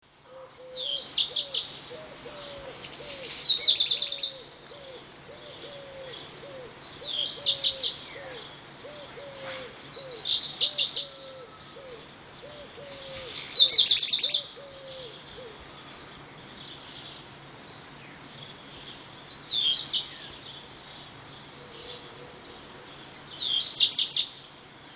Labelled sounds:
Black Redstart (Phoenicurus ochruros)
- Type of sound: song
- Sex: male
- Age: adult
- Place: Lavrica, Škofljica, Ljubljana, Slovenia
- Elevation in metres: 300
- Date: 2020-07-02 05:30